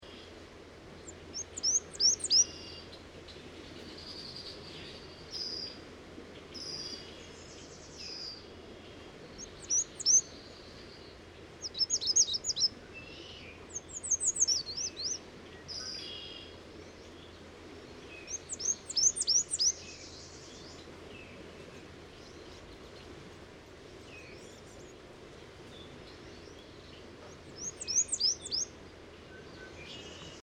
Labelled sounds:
American Redstart (Setophaga ruticilla)
- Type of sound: song
- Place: Pelee (near Leamington), Essex County, Ontario, Canada
- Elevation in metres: 180
- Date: 2019-05-17 11:00